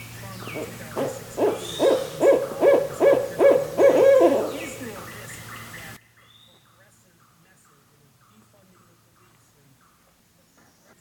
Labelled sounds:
Barred Owl (Strix varia)
- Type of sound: call